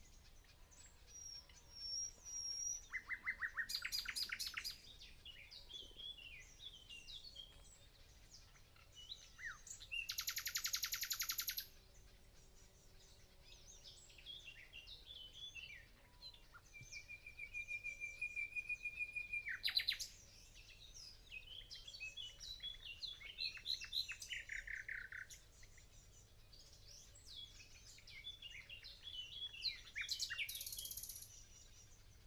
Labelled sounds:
Common Nightingale (Luscinia megarhynchos)
- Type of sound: song